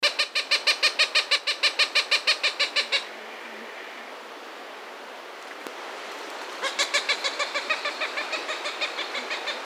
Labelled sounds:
Cooper's Hawk (Accipiter cooperii)
- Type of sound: call
- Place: Yellowjacket Canyon, Montezuma Co., Colorado, United States
- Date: 2007-05-28 17:45
- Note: calls from a female bird near the nest